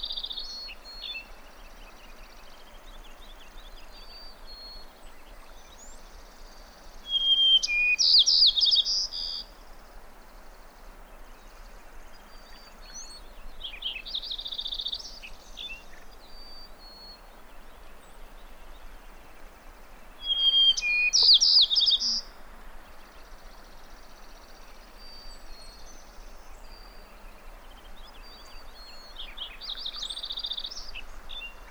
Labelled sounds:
White-crowned Sparrow (Zonotrichia leucophrys)
- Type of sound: song